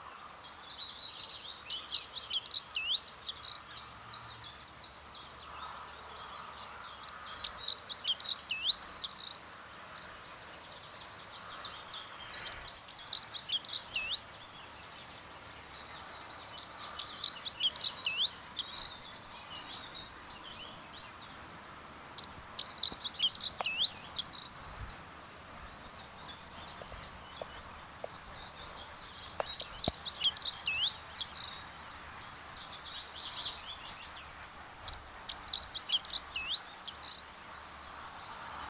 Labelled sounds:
Dunnock (Prunella modularis)
- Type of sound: song